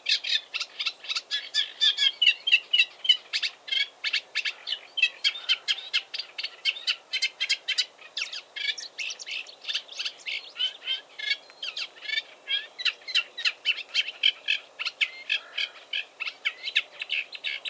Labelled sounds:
Eurasian Reed Warbler (Acrocephalus scirpaceus)
- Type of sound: song